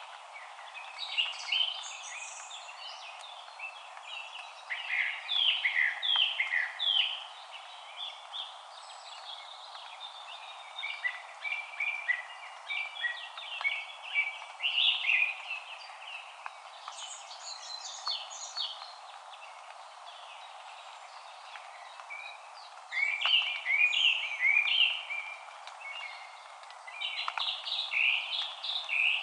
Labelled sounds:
Song Thrush (Turdus philomelos)
- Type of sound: song